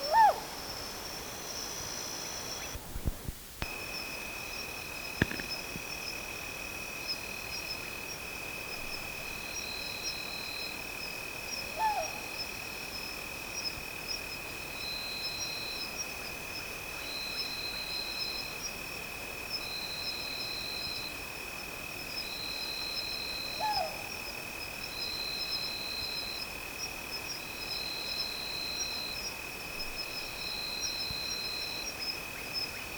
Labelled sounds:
White-browed Owl (Athene superciliaris)
- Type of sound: song